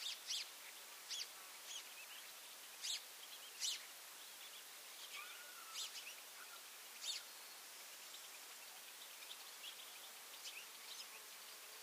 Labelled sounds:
European Goldfinch (Carduelis carduelis)